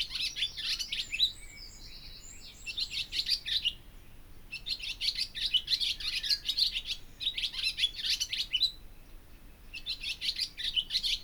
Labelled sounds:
Barn Swallow (Hirundo rustica)
- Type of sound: song